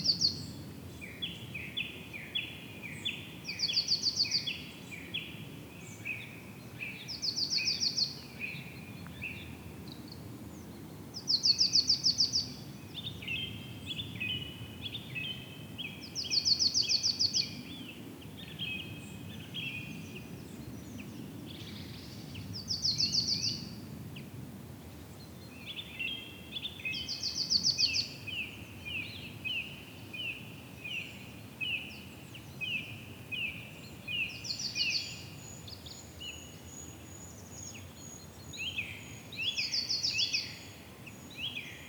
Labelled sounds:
Marsh Tit (Poecile palustris)
- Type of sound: song